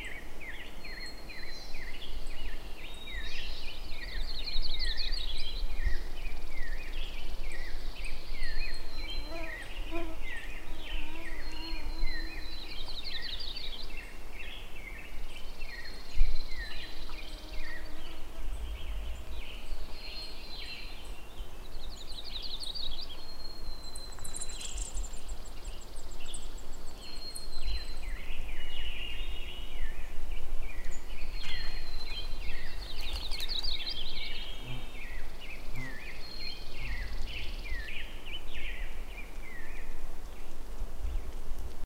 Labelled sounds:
Black-headed Grosbeak (Pheucticus melanocephalus)
- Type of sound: song
- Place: Stoner Mesa, San Juan NF, Dolores County, Colorado, United States
- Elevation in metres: 3100
- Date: 2016-06-24 17:35
- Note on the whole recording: Strange repetitious songtype from unusually high-elevation bird. Spruce-fir woods near trailhead